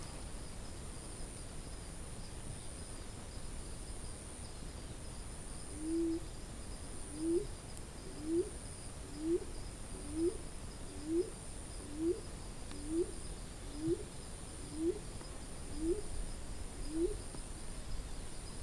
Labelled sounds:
Superb Fruit Dove (Ptilinopus superbus)
- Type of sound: call
- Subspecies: superbus
- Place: Iron Range National Park (near Lockhart), Queensland, Australia
- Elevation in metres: 40
- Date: 2021-12-15 17:30
- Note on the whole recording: Calling from thick cover and stayed out of sight